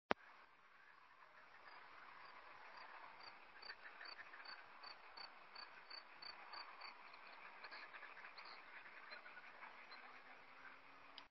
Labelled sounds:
Bluethroat (Luscinia svecica)
- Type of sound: song
- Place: Sallenelles, Calvados, Normandie, France
- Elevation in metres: 0
- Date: 2018-04-17 21:34